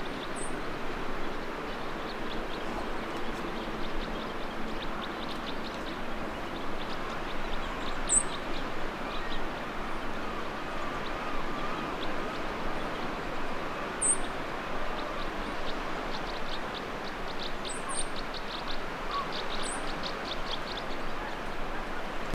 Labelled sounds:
Sooty Fox Sparrow (Passerella unalaschcensis)
- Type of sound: flight call